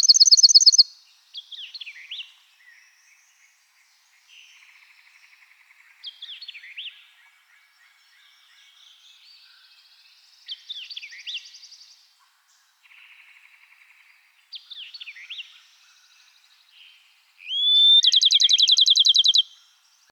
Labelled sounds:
Bachman's Sparrow (Peucaea aestivalis)
- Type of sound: song